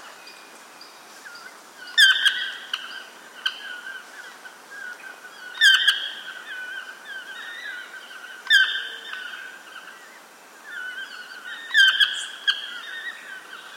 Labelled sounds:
Yellow-throated Toucan (Ramphastos ambiguus)
- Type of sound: song